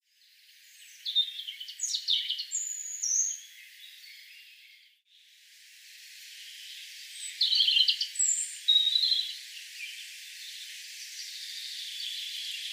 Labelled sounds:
European Robin (Erithacus rubecula)
- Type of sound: song
- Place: Riesewohld, Dithmarschen, Schleswig-Holstein, III, Germany
- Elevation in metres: 55
- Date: 2009-05-12 17:44